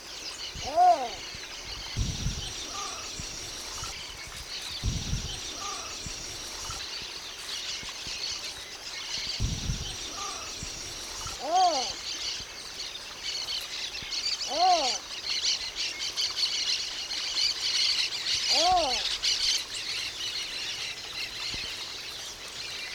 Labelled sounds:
Least Bittern (Ixobrychus exilis)
- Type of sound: call